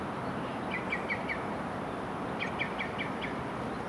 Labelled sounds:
European Green Woodpecker (Picus viridis)
- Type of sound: call
- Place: Peyraud, Ardèche, Auvergne-Rhône-Alpes, France
- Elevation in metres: 130
- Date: 2018-11-09 09:30